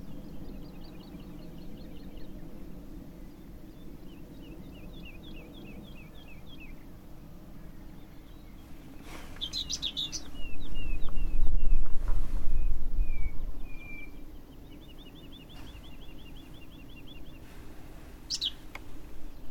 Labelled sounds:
Common Whitethroat (Curruca communis)
- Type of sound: song